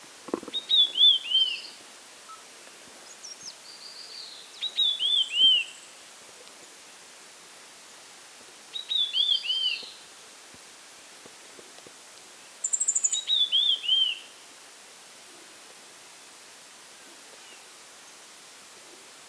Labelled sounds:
Red-tailed Minla (Minla ignotincta)
- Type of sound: song
- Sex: male
- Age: adult
- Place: Lay Shi, Hkamti, Sagaing Region, Myanmar
- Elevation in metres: 420
- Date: 2012-03-16 17:00